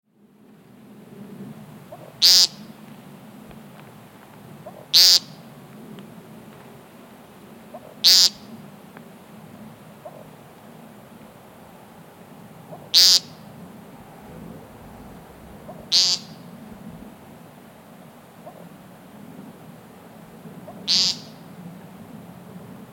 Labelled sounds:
American Woodcock (Scolopax minor)
- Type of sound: peent and display flight
- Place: Cannon River Wilderness Area, Rice, MN, United States
- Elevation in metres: 300
- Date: 2012-04-27 20:52
- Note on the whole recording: Displaying on a trail about 5m away from the microphone